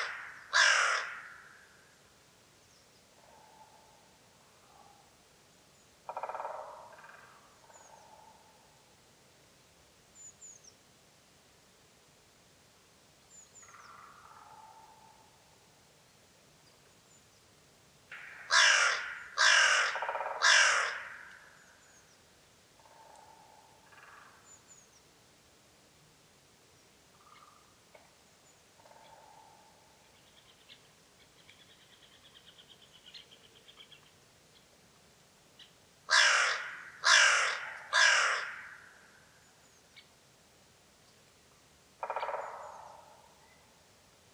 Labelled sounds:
Hooded Crow (Corvus cornix)
- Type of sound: call